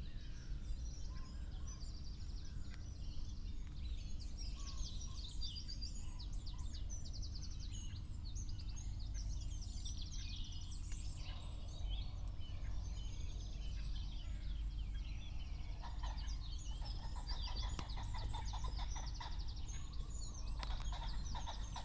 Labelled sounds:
European Robin (Erithacus rubecula)
- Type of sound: song